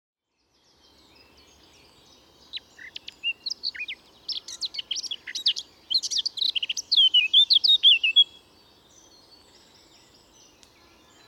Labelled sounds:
Eurasian Blackcap (Sylvia atricapilla)
- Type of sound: song
- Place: Bornem, Antwerpen, Vlaanderen, Belgium
- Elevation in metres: 0
- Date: 2020-05-26 07:00